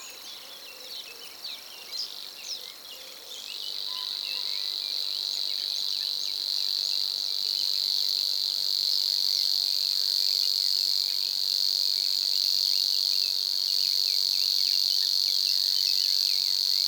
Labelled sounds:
Savi's Warbler (Locustella luscinioides)